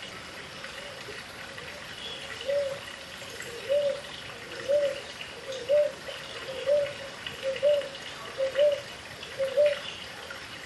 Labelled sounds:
Ruddy Ground Dove (Columbina talpacoti)
- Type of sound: song